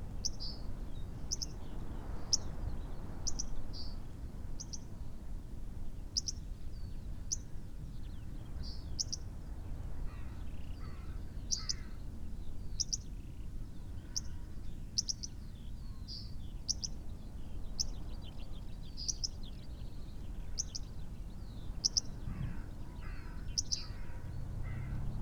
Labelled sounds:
Corn Bunting (Emberiza calandra)